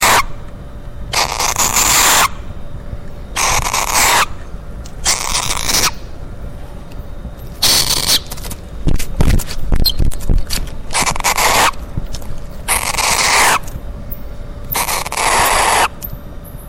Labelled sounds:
Short-eared Owl (Asio flammeus)
- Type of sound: song
- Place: Cristalina -Goiás - Fazenda Piratiní - Ribeirão Cristal ., Brazil
- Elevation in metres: 990
- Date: 2010-03-28 06:10